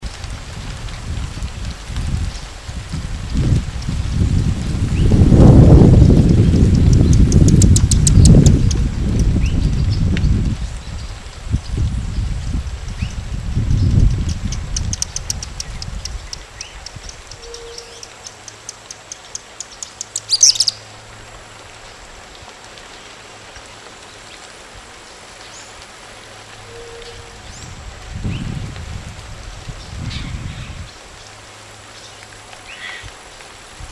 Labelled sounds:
Short-tailed Swift (Chaetura brachyura)
- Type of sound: flight call, song
- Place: Puerto Lopez, Meta, Colombia
- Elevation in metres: 170
- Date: 2013-03-02 07:30
- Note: No lo creía, Fue una observación increible de este furnarido en una zona muy distante de donde ha sido previamente registrado